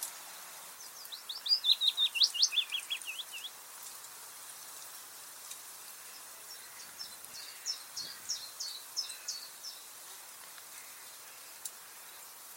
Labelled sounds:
Willow Warbler (Phylloscopus trochilus)
- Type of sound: song